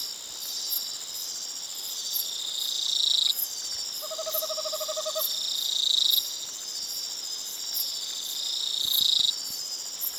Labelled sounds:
Tropical Screech Owl (Megascops choliba)
- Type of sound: song